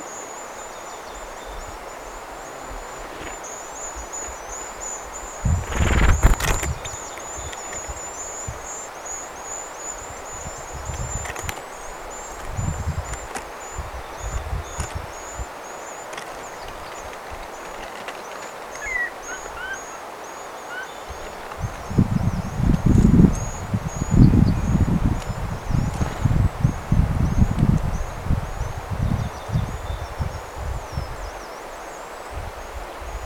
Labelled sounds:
Siberian Nuthatch (Sitta arctica)